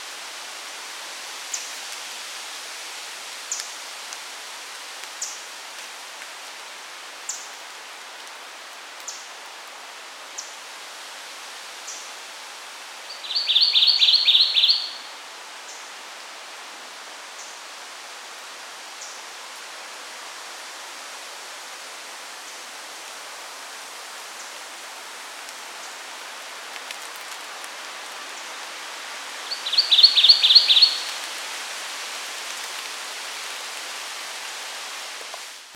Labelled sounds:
Kentucky Warbler (Geothlypis formosa)
- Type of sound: song